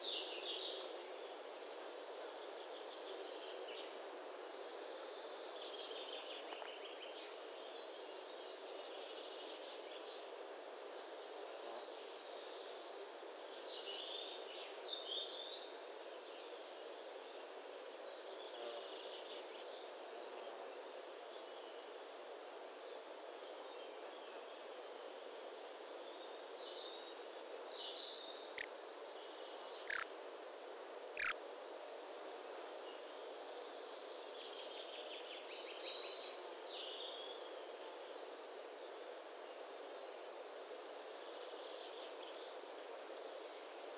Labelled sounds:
Eurasian Treecreeper (Certhia familiaris)
- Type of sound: call
- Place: Poligny, Hautes-Alpes, Provence-Alpes-Côte d'Azur, France
- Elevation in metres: 1300
- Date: 2020-07-04 11:00